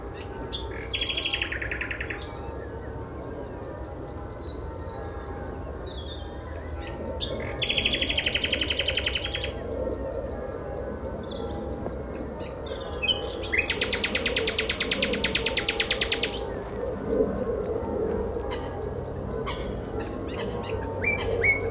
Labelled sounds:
Common Nightingale (Luscinia megarhynchos)
- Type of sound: song
- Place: Central Bedfordshire, England, United Kingdom
- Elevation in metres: 90
- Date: 1993-05-03
- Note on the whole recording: Nightingale song ... not filtered ... parabolic ... downloaded in mono ... background noise ... recorded between 19:45 - 21:00